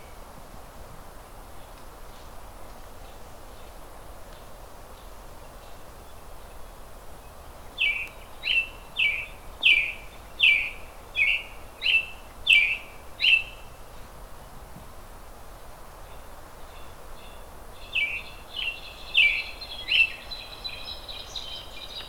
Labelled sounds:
American Robin (Turdus migratorius)
- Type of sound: song